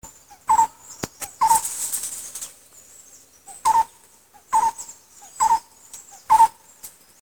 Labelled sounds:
Brown-headed Barbet (Psilopogon zeylanicus)
- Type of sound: call, song
- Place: Tamdi-Surla Sacordem Goa, India
- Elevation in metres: 300
- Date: 2016-02-14 10:30